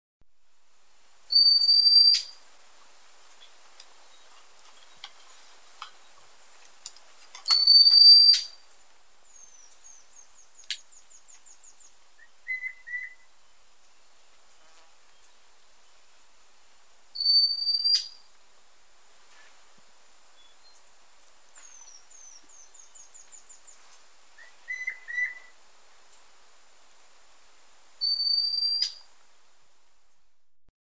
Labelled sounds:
Yellow-breasted Antpitta (Grallaria flavotincta)
- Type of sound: call, song
- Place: Pichincha: Tandayapa ridge 3 km SSW Tandayapa, Ecuador
- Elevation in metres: 2300